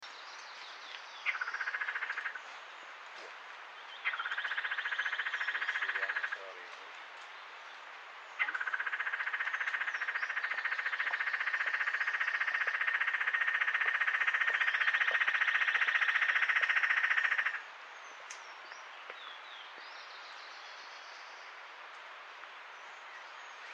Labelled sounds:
Red-fronted Coua (Coua reynaudii)
- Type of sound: Call
- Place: Ranomafana trail, Ranomafana NP, Fianarantsoa Prov., Madagascar
- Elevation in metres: 1100
- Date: 2010-11-13 05:53